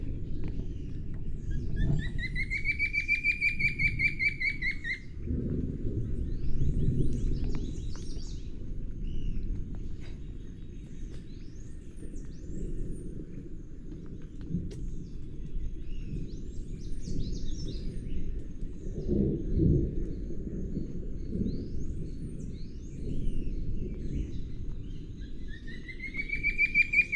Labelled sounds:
Cocoa Woodcreeper (Xiphorhynchus susurrans)
- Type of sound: song
- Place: Finca Jabiru, Honda, Tolima, Colombia
- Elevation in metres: 300
- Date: 2015-10-21 06:20
- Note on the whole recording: Fragmento de Bosque seco, en regeneración de aprox 30 años